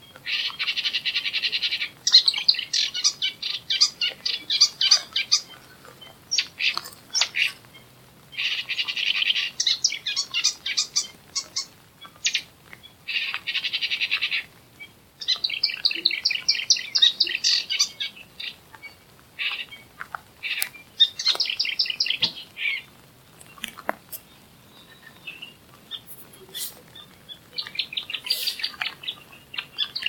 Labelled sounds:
Marsh Warbler (Acrocephalus palustris)
- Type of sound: song